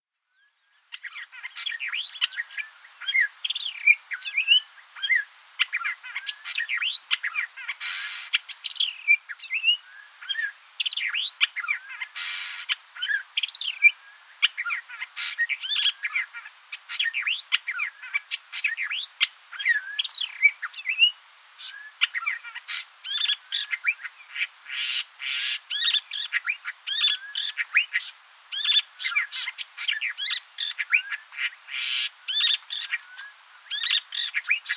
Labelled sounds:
Southern Fiscal (Lanius collaris)
- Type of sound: song
- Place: Sibuya Private Reserve, Kenton on Sea, Eastern Cape, South Africa
- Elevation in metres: 40
- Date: 2019-12-01 09:46
- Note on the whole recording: Singing from a bush, among its own call, imitating Oilve Woodpecker (2 calls), Olive Bushshrike alarm, Black-headed Oriole, Cape Starling and Fork-tailed Drongo, among others